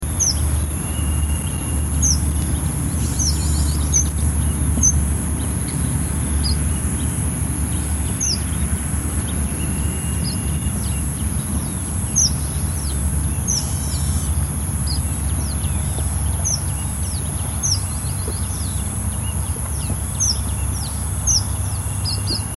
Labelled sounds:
Red Avadavat (Amandava amandava)
- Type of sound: call
- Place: Tambon Nong Lom, Amphoe Hang Chat, Chang Wat Lampang, Thailand
- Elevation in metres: 260
- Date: 2016-07-31 08:30